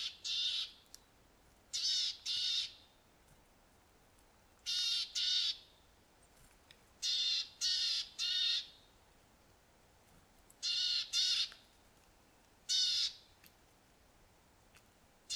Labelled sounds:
Willow Tit (Poecile montanus)
- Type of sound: call